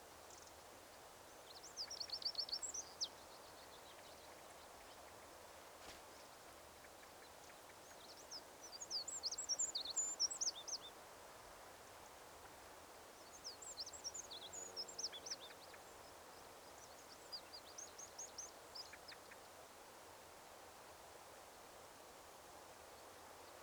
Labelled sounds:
Eurasian Wren (Troglodytes troglodytes)
- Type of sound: song
- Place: Armorique Natural Regional Park (near Ouessant), Finistère, Bretagne, France
- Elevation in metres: 30
- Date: 2018-10-30 09:00